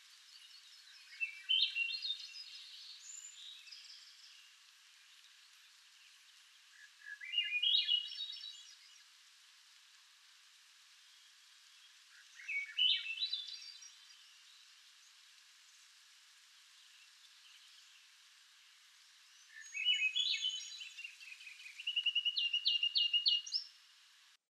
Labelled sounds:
Swainson's Thrush (Catharus ustulatus)